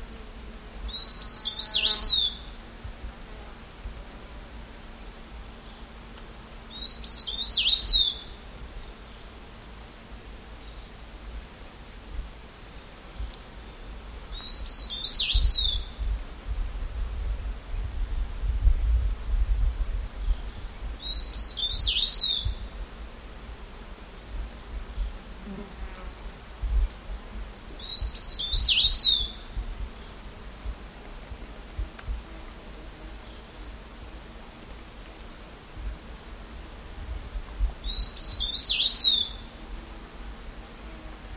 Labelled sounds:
Sunda Bush Warbler (Horornis vulcanius)
- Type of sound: song